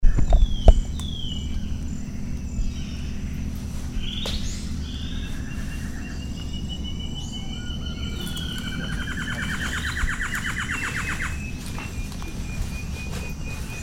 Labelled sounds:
Common Paradise Kingfisher (Tanysiptera galatea)
- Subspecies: nais
- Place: Ambon, Indonesia
- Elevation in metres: 60
- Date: 2019-07-01 08:00